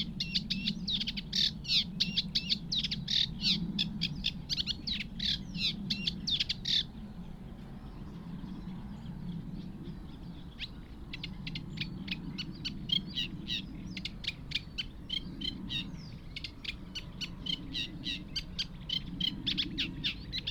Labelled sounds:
Eurasian Reed Warbler (Acrocephalus scirpaceus)
- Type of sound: song